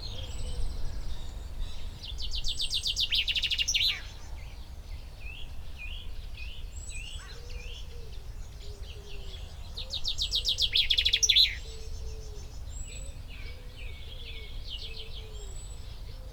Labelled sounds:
Common Chaffinch (Fringilla coelebs)